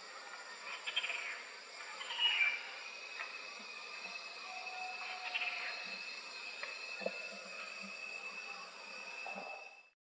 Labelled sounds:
Squirrel Cuckoo (Piaya cayana)
- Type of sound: call